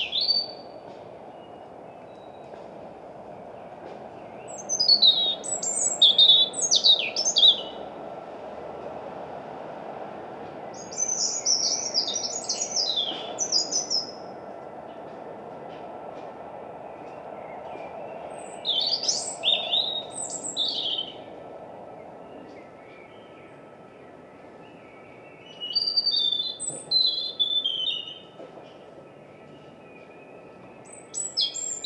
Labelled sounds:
European Robin (Erithacus rubecula)
- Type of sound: song